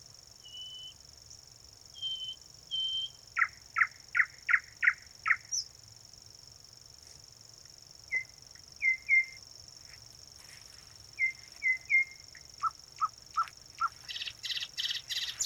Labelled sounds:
Thrush Nightingale (Luscinia luscinia)
- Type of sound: song